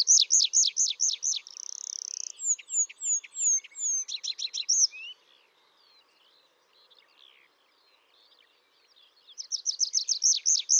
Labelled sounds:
Tree Pipit (Anthus trivialis)
- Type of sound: song